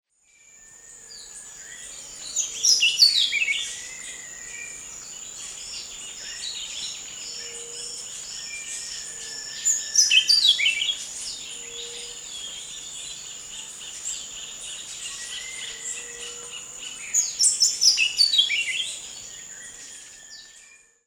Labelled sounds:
Buff-throated Saltator (Saltator maximus)
- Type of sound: song
- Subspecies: maximus
- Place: Esmeraldas: San Miguel, Río Cayapas, Ecuador
- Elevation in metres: 70